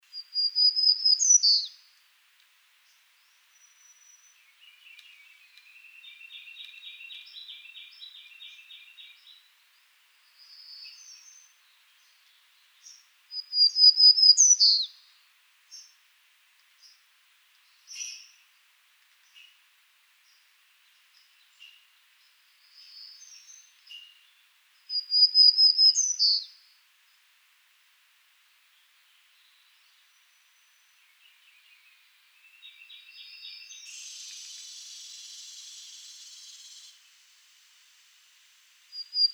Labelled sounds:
Townsend's Warbler (Setophaga townsendi)
- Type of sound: song
- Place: Banff National Park, Division No. 15, Alberta, Canada
- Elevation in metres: 1400
- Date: 2014-06-10 05:35
- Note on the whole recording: Johnston Canyon; ID presumed; from canopy of tall conifers; species present in the area; Individual No 2 recorded today, 1st recording of it